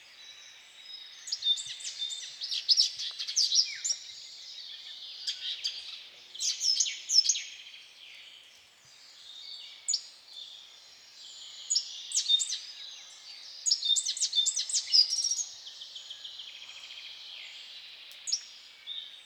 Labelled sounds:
Eurasian Blackcap (Sylvia atricapilla)
- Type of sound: aberrant, imitation, subsong
- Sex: male
- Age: adult
- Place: Arrondissement de Montbard (near Chassey), Côte-d'Or, Bourgogne-Franche-Comté, France
- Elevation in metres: 340
- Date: 2023-05-25 07:00
- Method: in the hand